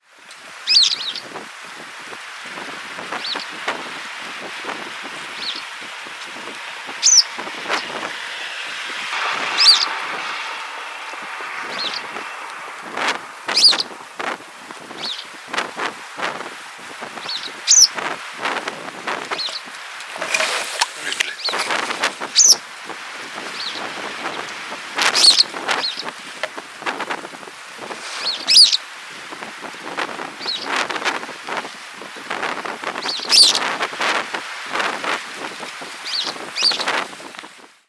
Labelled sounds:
Western Yellow Wagtail (Motacilla flava)
- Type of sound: call
- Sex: female
- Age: adult
- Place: Tazovsky, Tazovsky District, Yamalo-Nenetskiy, Russian Federation
- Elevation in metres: 30
- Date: 2017-07-05 19:00